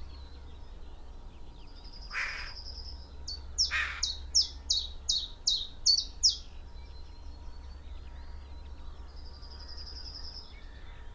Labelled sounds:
Carrion Crow (Corvus corone)